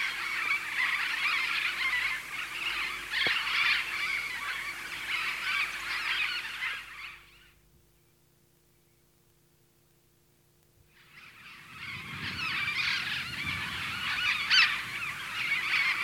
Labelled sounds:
Yellow-eared Parrot (Ognorhynchus icterotis)
- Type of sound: perched and flying birds at roost